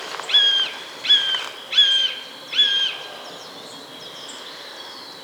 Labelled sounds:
Common Buzzard (Buteo buteo)
- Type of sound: call
- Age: juvenile
- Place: Moisson, Yvelines, Île-de-France, France
- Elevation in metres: 30
- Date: 2019-07-13 07:00